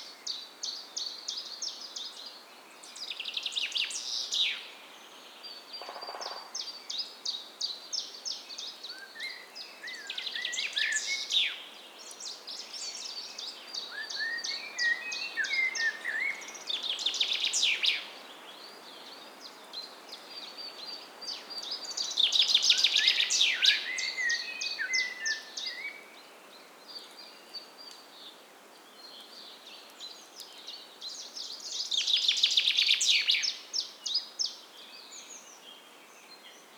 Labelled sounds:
Common Chaffinch (Fringilla coelebs)
- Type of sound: song